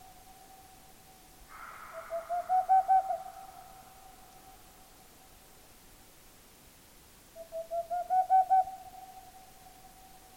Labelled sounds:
Boreal Owl (Aegolius funereus)
- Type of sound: song